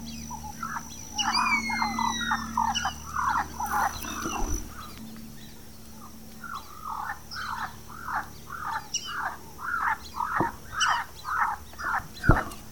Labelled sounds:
Muscovy Duck (Cairina moschata)
- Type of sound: alarm call, song
- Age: adult
- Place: Santa Rita do Novo Destino, Goiás, Chácara Jayrson, Brazil
- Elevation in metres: 500
- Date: 2021-02-01 7:05
- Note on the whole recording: Três machos se interagindo dentro do lago e posteriormente mais três indivíduos levantaram voo levando consigo os três machos que interagiam